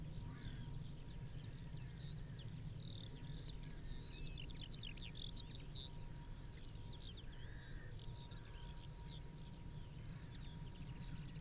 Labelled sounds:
Corn Bunting (Emberiza calandra)
- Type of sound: song
- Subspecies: calandra
- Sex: male
- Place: Ryedale District (near Helperthorpe), North Yorkshire, England, United Kingdom
- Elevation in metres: 80
- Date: 2014-06-18 06:26